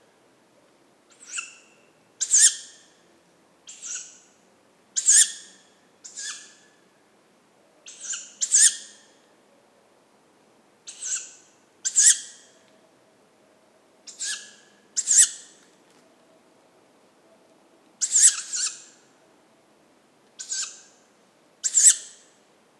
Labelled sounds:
Tawny Owl (Strix aluco)
- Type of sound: begging call